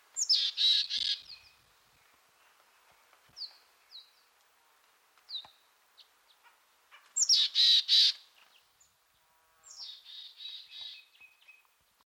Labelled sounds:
Mountain Chickadee (Poecile gambeli)